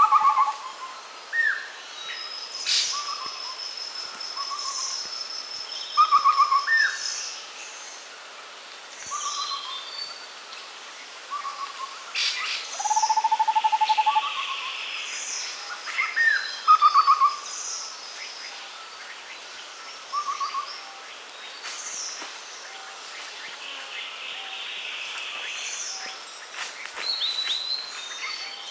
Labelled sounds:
Red-billed Scimitar Babbler (Pomatorhinus ochraceiceps)